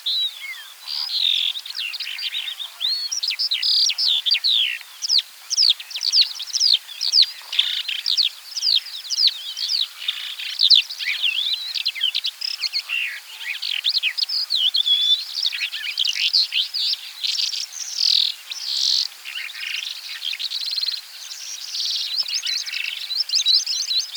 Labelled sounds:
Calandra Lark (Melanocorypha calandra)
- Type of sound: flight call, song
- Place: Aljarafe (near Isla Mayor), Sevilla, Andalucía, Spain
- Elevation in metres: 0
- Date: 2018-05-07 09:00